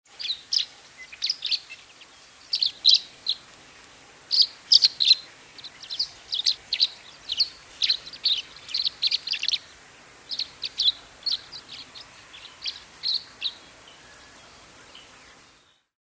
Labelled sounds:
Tree Swallow (Tachycineta bicolor)
- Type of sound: flight call
- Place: Tijuana River County Open Space Preserve, Sunset Ponds, San Diego County, California, United States
- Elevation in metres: 10
- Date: 2021-03-31 07:57
- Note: one flew over with a second one flying nearby